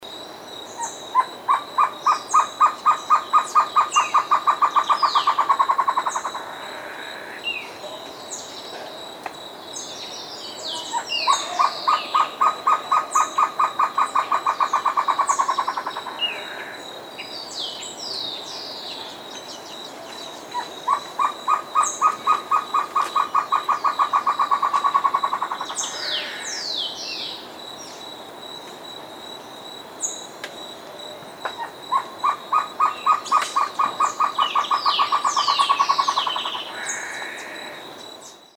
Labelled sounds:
Great Antshrike (Taraba major)
- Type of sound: Song
- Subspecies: obscurus
- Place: SFF Otun-Quimbaya, Pereira, Risaralda, C Andes, Colombia
- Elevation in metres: 1875
- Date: 2012-04-25 08:04
- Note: Secondary growth at forest edge near the lodge. Not seen